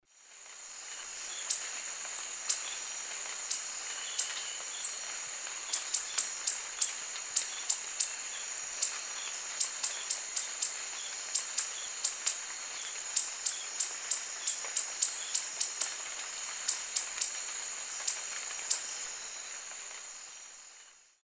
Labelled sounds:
Purple Honeycreeper (Cyanerpes caeruleus)
- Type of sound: call
- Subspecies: chocoanus
- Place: Esmeraldas: Playa de Oro, foothill zone ca. 7 km E of village, Río Santiago, Ecuador
- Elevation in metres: 120
- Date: 1997-02-23